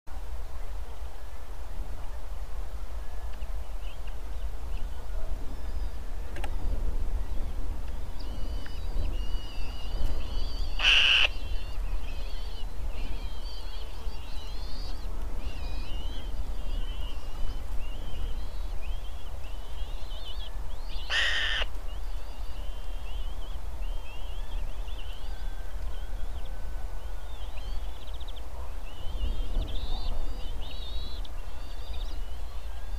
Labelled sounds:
Black-winged Kite (Elanus caeruleus)
- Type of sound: begging call, call
- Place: espartinas, sevilla, andalucía, Spain
- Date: 2017-03-18